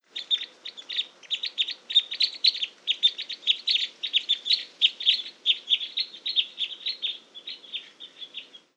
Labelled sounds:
Red Crossbill (Loxia curvirostra)
- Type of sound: flight call
- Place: Åsmyran, Umeå, Västerbottens län, Sweden
- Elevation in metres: 50
- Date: 2021-11-22 09:00